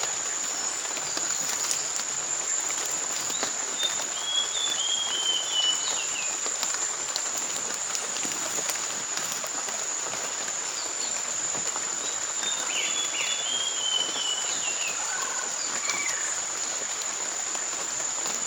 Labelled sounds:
Blue-black Grosbeak (Cyanoloxia cyanoides)
- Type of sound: song